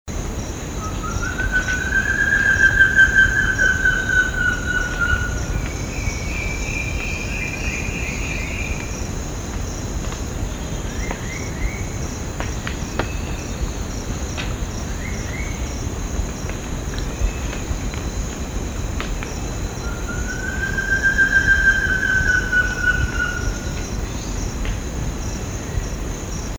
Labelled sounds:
Buff-throated Woodcreeper (Xiphorhynchus guttatus)
- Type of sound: song
- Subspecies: guttatoides
- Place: Sucumbíos: Garzacocha, Ecuador
- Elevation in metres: 190
- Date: 2007-10-07